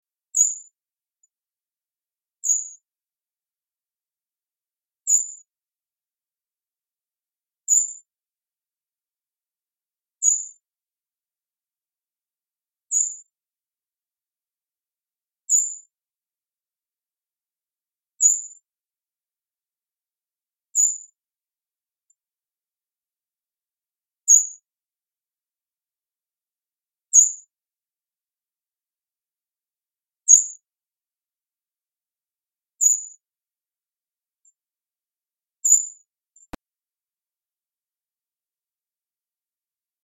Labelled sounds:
Yellowish Flycatcher (Empidonax flavescens)
- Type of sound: call
- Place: Mexico, Chiapas El Triunfo
- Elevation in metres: 1900
- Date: 2012-02-28
- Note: use noise reduction in audacity